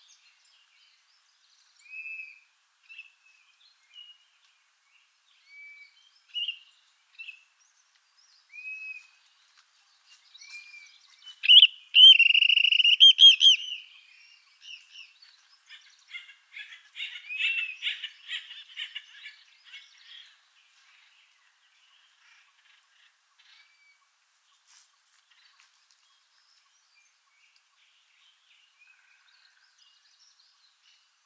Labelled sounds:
Dusky-capped Flycatcher (Myiarchus tuberculifer)